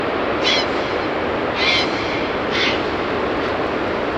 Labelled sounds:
Grey Heron (Ardea cinerea)
- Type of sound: nocturnal flight call
- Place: Île-de-Sein, Finistère, Bretagne, France
- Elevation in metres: 0
- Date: 2019-10-08 01:00